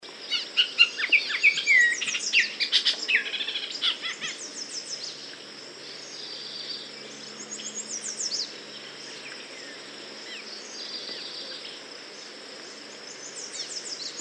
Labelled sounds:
Bullock's Oriole (Icterus bullockii)
- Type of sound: song
- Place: Rye Patch Inlet, Pershing County, Nevada, United States
- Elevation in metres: 1300
- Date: 2019-06-14 10:27